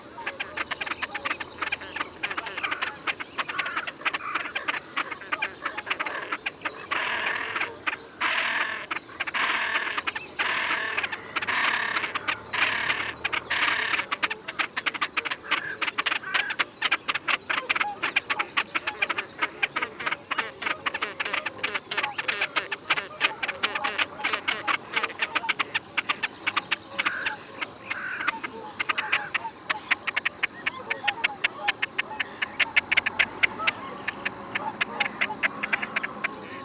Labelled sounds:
Great Crested Grebe (Podiceps cristatus)
- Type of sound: call, song
- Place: Zvejsola, Nagļu pagasts, Latvia
- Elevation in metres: 90
- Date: 2008-04-28 06:42